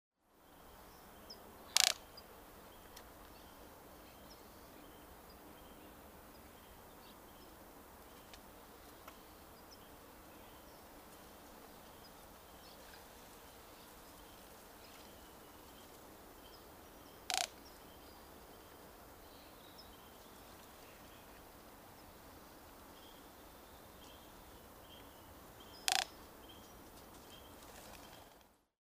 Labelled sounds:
Greater Roadrunner (Geococcyx californianus)
- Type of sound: bill snaps
- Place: Monument Rd and nearby trails, Tijuana River Valley, San Diego, California, United States
- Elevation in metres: 10
- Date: 2019-06-14 10:00